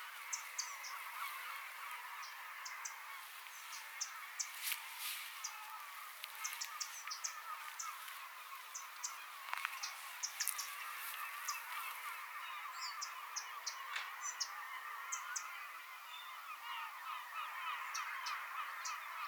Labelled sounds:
Spotted Flycatcher (Muscicapa striata)
- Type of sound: call